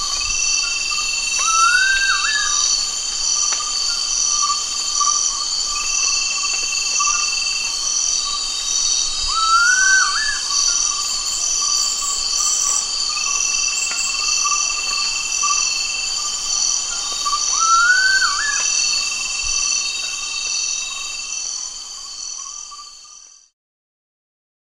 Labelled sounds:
Gould's Frogmouth (Batrachostomus stellatus)
- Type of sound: song